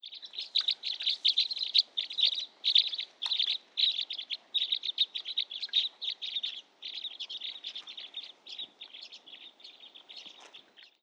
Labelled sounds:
Red Crossbill (Loxia curvirostra)
- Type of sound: flight call
- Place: Styggrubba, Vilhelmina Municipality, Västerbottens län, Sweden
- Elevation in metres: 550
- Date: 2022-06-09 09:00